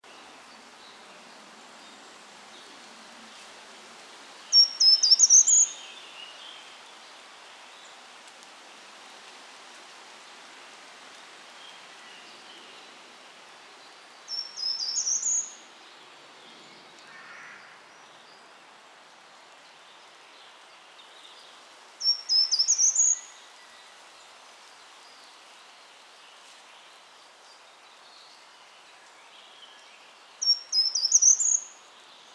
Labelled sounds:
Short-toed Treecreeper (Certhia brachydactyla)
- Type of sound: song
- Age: adult
- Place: Bürgerbusch, forest north of Highway, Germany
- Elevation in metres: 100
- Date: 2021-05-23 10:21
- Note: Close to the bird